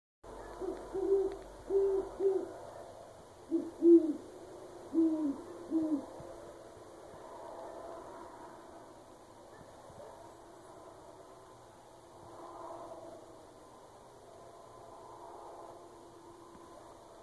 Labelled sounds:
Great Horned Owl (Bubo virginianus)
- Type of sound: call
- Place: Hereford, Cochise County, Arizona, United States
- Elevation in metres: 1500
- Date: 2015-11-27 23:30
- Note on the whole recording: Two Great Horned Owl calling back and forth. Sound of a distant highway in background